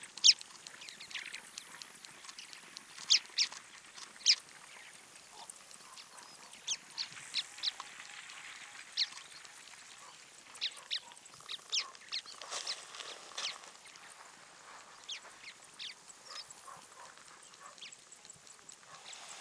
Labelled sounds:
Blyth's Pipit (Anthus godlewskii)
- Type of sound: flight call
- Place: Ögiy, Ulziit, Arkhangai, Mongolia
- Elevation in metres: 1300
- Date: 2022-09-09 08:00